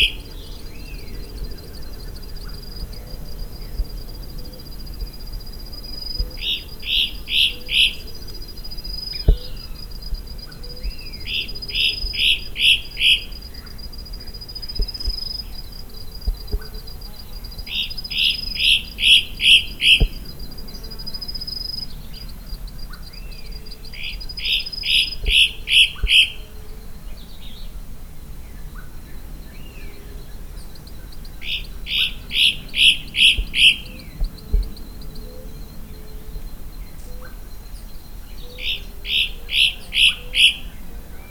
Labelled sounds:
Black-billed Scythebill (Campylorhamphus falcularius)
- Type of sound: song